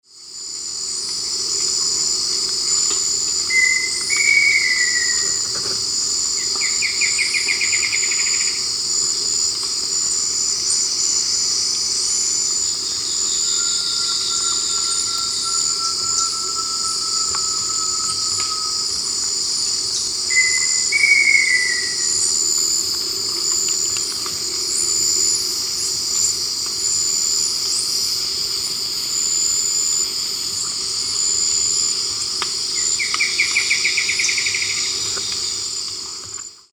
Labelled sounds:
Dugand's Antwren (Herpsilochmus dugandi)
- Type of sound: song
- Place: Sucumbíos: 'Sacha Lodge', n bank Río Napo, Ecuador
- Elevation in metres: 230
- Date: 1995-02-19 09:05